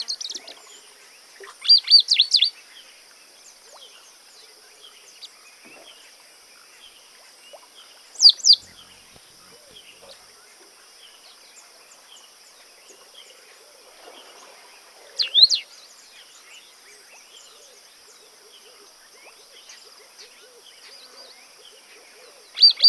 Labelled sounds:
African Pied Wagtail (Motacilla aguimp)
- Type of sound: call